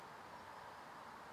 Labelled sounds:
Common Sandpiper (Actitis hypoleucos)
- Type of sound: nocturnal flight call
- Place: Arrondissement Halle-Vilvoorde (near Linkebeek), Vlaams-Brabant, Vlaams Gewest, Belgium
- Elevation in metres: 40
- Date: 2022-05-05 00:14